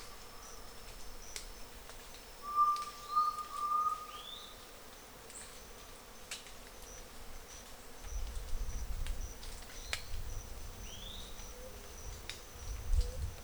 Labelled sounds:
Undulated Tinamou (Crypturellus undulatus)
- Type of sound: song